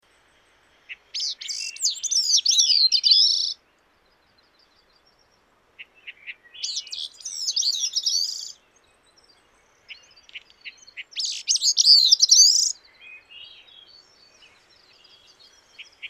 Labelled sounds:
Bicknell's Thrush (Catharus bicknelli)
- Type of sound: song
- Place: Cannon Mountain, Grafton Co., New Hampshire, United States
- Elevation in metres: 1200
- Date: 2010-06-08 04:30